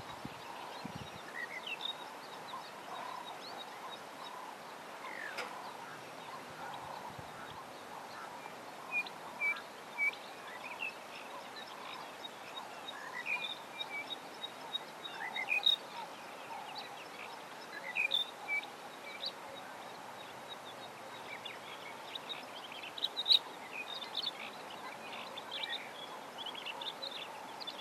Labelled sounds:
Monotonous Lark (Mirafra passerina)
- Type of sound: call